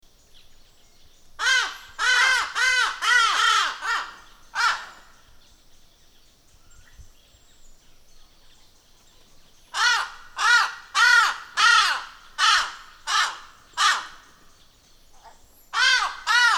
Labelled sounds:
White-billed Crow (Corvus woodfordi)
- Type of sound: call
- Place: Isabel Island - 500m sw of Tiratonga village, Solomon Islands
- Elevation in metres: 550
- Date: 2015-09-23 07:56
- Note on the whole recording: Seven individuals in two close-sitting groups (3&4) adjacent to each other, flicking both wings whilst calling